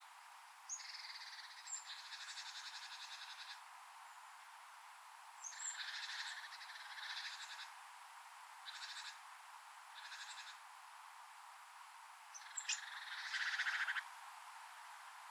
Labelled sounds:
Great Tit (Parus major)
- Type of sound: alarm call, call
- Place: Siebentischwald, Augsburg, Bavarian Swabia, Bavaria, Germany
- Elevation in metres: 500
- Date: 2015-01-24 07:30
- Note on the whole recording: - 2 "Great Tits" > 'warning call' & 'alarm call' -- at 0:34>'call' ---- and "Blue Tit">'song' at end >> in mixed forest - sound was trapped - For all improvement suggestions of this Bird I would be obliged!